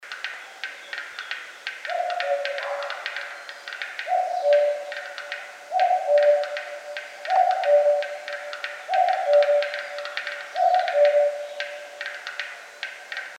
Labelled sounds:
Common Cuckoo (Cuculus canorus)
- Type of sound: song
- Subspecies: canorus
- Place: Mongonmorit, Tov, Mongolia
- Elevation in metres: 2000
- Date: 2018-06-08 05:02